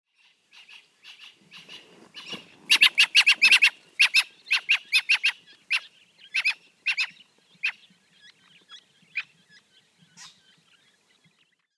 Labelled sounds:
Eastern Bluebonnet (Northiella haematogaster)
- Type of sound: flight call
- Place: White Cliffs, Central Darling Shire Council, New South Wales, Australia
- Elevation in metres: 160
- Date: 2020-08-24 17:00